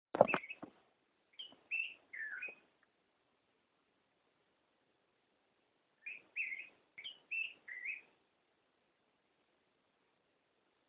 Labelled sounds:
White-spectacled Bulbul (Pycnonotus xanthopygos)
- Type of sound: song
- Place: KAS - Antalya, Cukurbag yarimada, Turkey
- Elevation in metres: 50
- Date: 2011-06-13 05:29
- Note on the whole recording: regular song at dawn